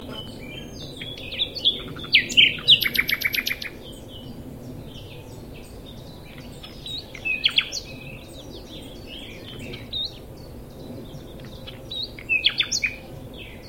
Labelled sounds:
Common Nightingale (Luscinia megarhynchos)
- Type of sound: song
- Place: Kijfhoek, Meijendel, Zuid-Holland, Netherlands
- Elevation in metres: 0
- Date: 2012-05-20 10:00